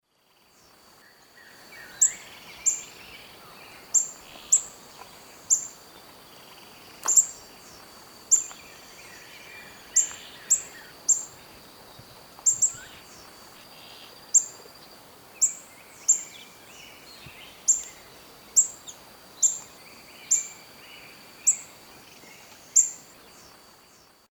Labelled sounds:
Yellow-olive Flatbill (Tolmomyias sulphurescens)
- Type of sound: song
- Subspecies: aequatorialis
- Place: Loja: Macará-Zapotillo road, Ecuador
- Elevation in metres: 600